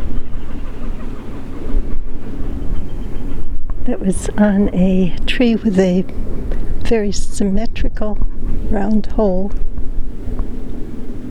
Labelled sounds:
Northern Flicker (Colaptes auratus)